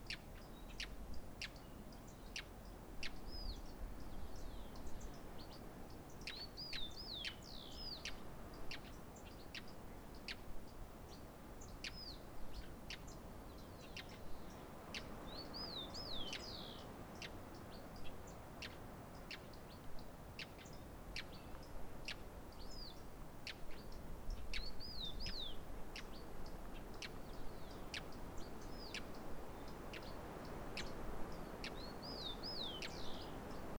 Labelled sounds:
Citron-headed Yellow Finch (Sicalis luteocephala)
- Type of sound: call